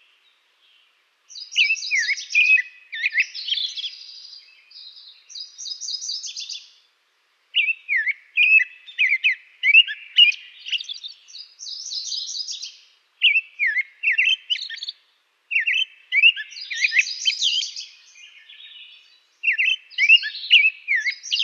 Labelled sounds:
American Robin (Turdus migratorius)
- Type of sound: song